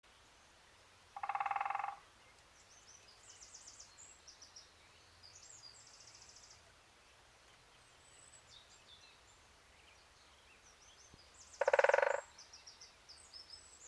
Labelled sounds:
Great Spotted Woodpecker (Dendrocopos major)
- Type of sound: drumming
- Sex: female, male
- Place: Córdoba, Córdoba, Andalucía, Spain
- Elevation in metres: 180
- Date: 2018-02-22
- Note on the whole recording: grabado en puente sobre río de sierra